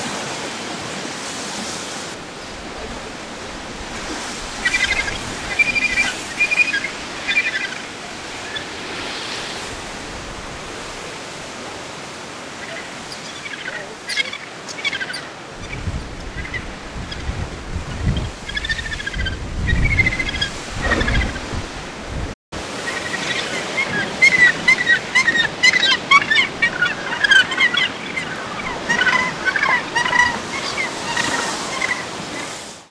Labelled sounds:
Australasian Gannet (Morus serrator)
- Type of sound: call